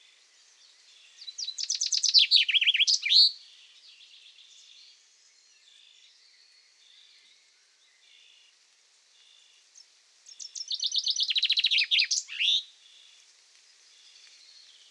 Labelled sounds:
Common Chaffinch (Fringilla coelebs)
- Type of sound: song
- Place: Arrondissement de Rouen (near Maulévrier-Sainte-Gertrude), Seine-Maritime, Normandie, le Cul-de-Sac, France
- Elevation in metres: 120
- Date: 2022-05-20 19:47
- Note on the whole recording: Tascam DR05X and Dodotronic parabole. In the wind